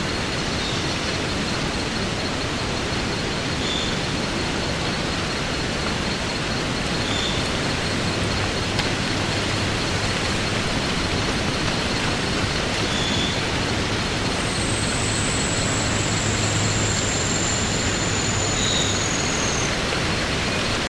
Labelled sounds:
Black-throated Brilliant (Heliodoxa schreibersii)
- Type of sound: song